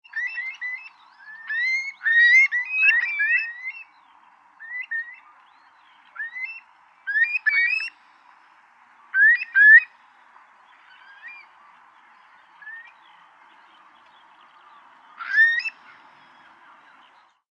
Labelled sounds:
Eurasian Curlew (Numenius arquata)